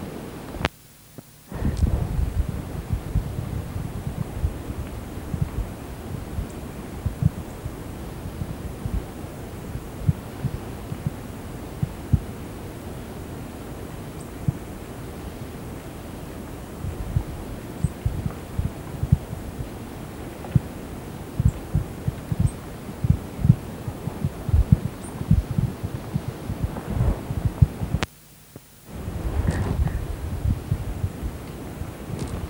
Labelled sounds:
Purple-backed Thornbill (Ramphomicron microrhynchum)
- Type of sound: call
- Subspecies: microrhynchum
- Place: Pichincha: Yanacocha, Volcán Pichincha, Ecuador
- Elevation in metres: 3500
- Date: 2001-05-15 11:45